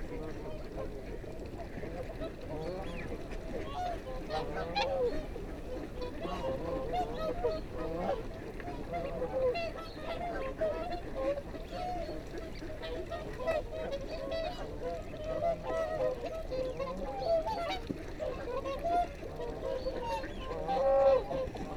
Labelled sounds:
Whooper Swan (Cygnus cygnus)
- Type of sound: call